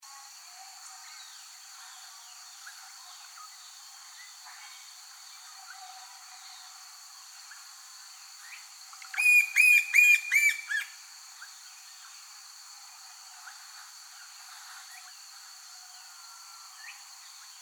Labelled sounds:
Cream-colored Woodpecker (Celeus flavus)
- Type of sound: call
- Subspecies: flavus
- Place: Finca San Jorge, Morelia/Caquetá, Colombia
- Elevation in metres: 240
- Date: 2021-03-07 08:30